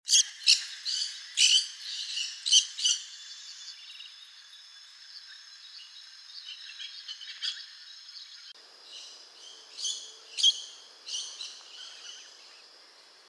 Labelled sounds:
Green-cheeked Parakeet (Pyrrhura molinae)
- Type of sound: call
- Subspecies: molinae
- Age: adult
- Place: Refugio Volcanes, Samaipata, Florida, Santa Cruz Department, Bolivia
- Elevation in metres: 1000
- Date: 2021-11-23 09:23
- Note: about 10 birds calling in short-distance flight; interval shortened at 0:08